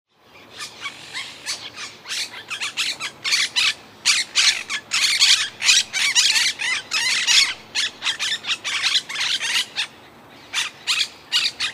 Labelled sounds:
Monk Parakeet (Myiopsitta monachus)
- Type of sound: call
- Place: Markham Park, Broward County, Florida, United States
- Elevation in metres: 0
- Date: 2016-01-30 11:48